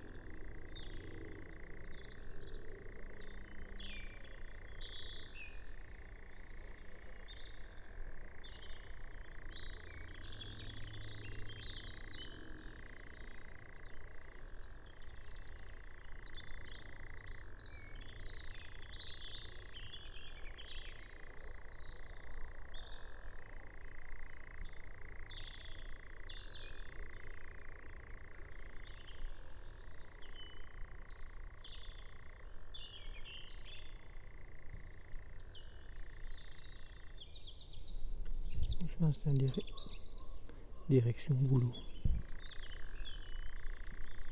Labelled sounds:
European Nightjar (Caprimulgus europaeus)
- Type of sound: song